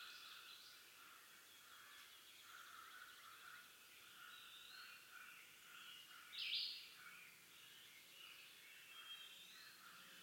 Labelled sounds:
Ovenbird (Seiurus aurocapilla)
- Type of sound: song